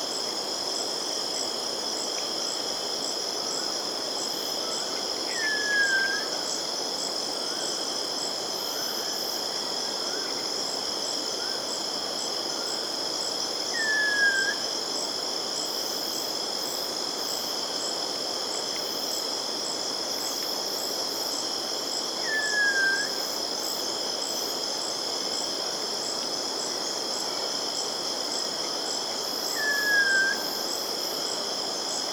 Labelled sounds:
Blyth's Frogmouth (Batrachostomus affinis)
- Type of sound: call